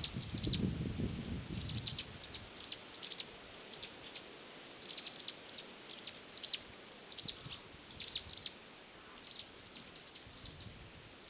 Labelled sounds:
Barn Swallow (Hirundo rustica)